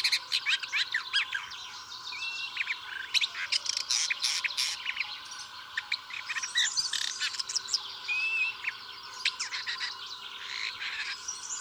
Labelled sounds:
Woodchat Shrike (Lanius senator)
- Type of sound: song